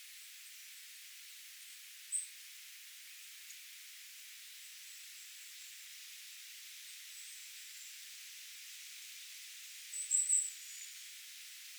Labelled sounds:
Goldcrest (Regulus regulus)
- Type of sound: call